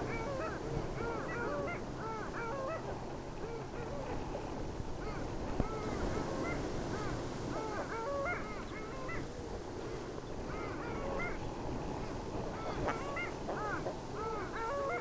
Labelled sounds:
King Eider (Somateria spectabilis)
- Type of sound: call